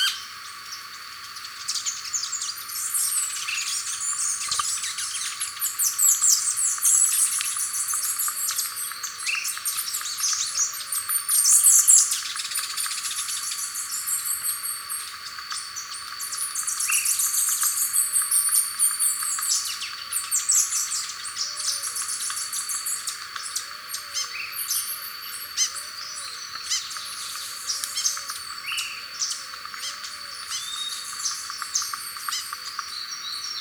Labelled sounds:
Grey-headed Tanager (Eucometis penicillata)
- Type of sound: song